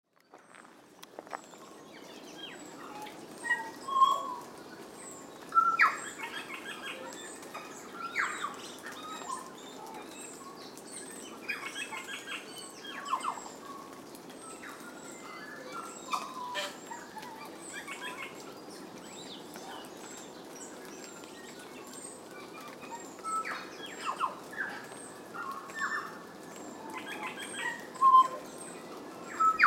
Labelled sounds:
Tui (Prosthemadera novaeseelandiae)
- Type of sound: song
- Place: Waikanae, Kapiti Coast District, Wellington, New Zealand
- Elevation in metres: 10
- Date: 2015-02-01 11:00
- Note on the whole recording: Recorded down in the bushy walkway at Parklands Retirement Village, Waikanae